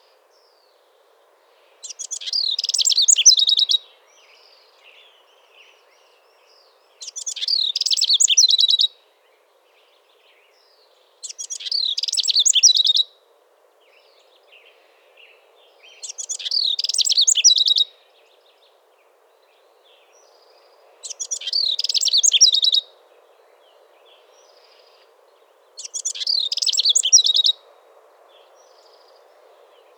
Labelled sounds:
House Wren (Troglodytes aedon)
- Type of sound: song